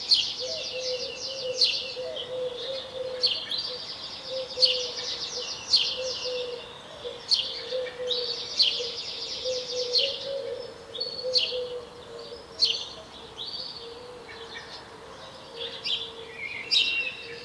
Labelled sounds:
House Sparrow (Passer domesticus)
- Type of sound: call